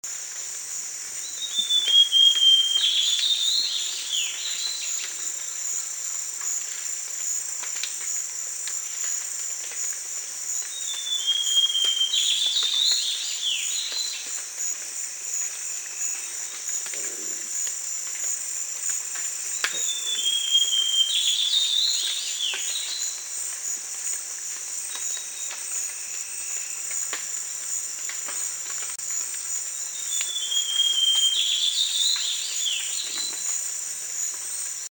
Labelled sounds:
Amazonian Grosbeak (Cyanoloxia rothschildii)
- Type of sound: song
- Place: Humaitá, AM. Sítio Boa Fé, Brazil
- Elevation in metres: 60
- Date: 2003-03-31 09:40